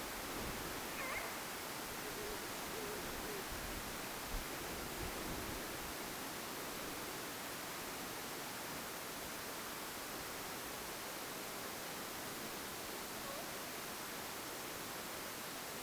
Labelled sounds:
Great Horned Owl (Bubo virginianus)
- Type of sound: call, song
- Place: Little Belt Mountains, Dry Wolf Creek area, Judith Basin County, Montana, United States
- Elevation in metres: 1700
- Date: 2017-03-31 23:09